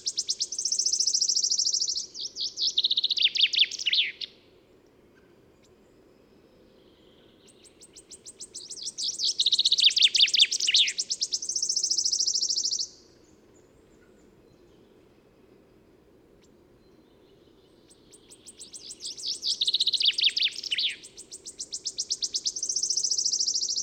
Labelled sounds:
Wood Warbler (Phylloscopus sibilatrix)
- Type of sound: song